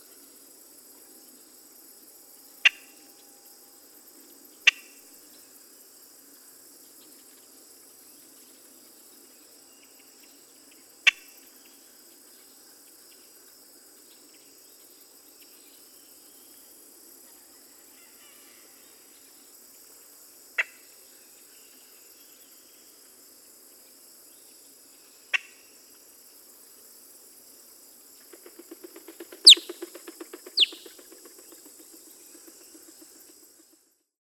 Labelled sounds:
Boat-tailed Grackle (Quiscalus major)